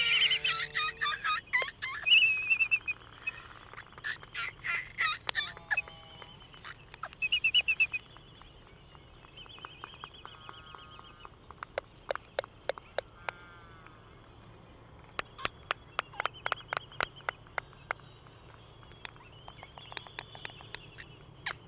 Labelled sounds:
Laysan Albatross (Phoebastria immutabilis)